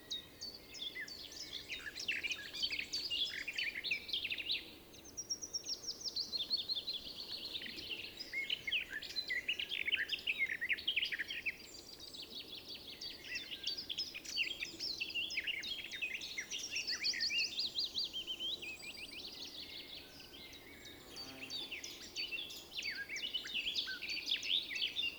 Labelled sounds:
Garden Warbler (Sylvia borin)
- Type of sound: song